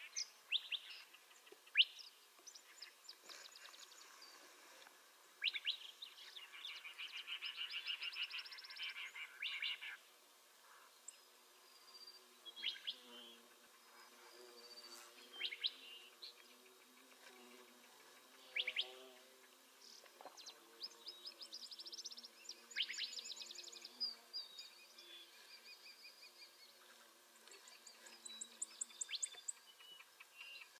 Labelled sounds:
Curve-billed Thrasher (Toxostoma curvirostre)
- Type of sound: call